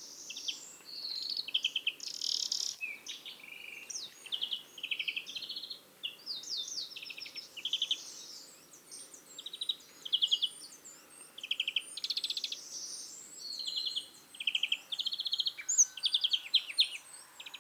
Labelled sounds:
European Greenfinch (Chloris chloris)
- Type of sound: song